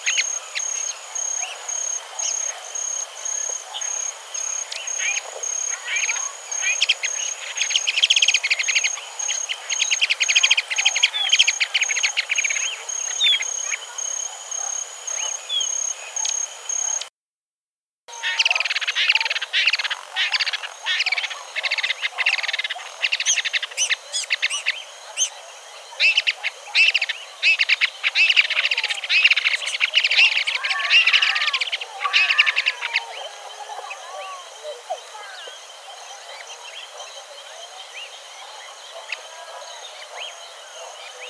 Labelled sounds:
Sharp-tailed Grass Tyrant (Culicivora caudacuta)
- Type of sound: song